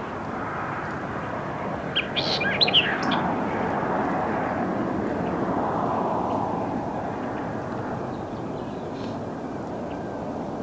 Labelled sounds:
White-eyed Vireo (Vireo griseus)
- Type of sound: song